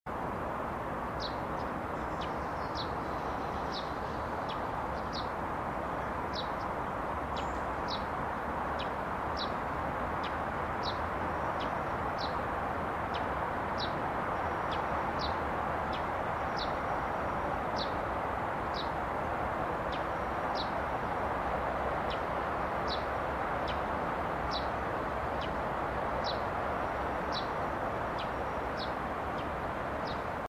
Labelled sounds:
Eurasian Tree Sparrow (Passer montanus)
- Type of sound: call
- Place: parque del alamillo, sevilla, andalucía, Spain
- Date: 2015-04-29